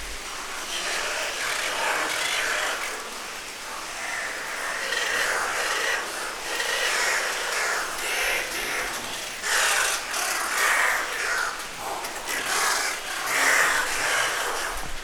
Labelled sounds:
Oilbird (Steatornis caripensis)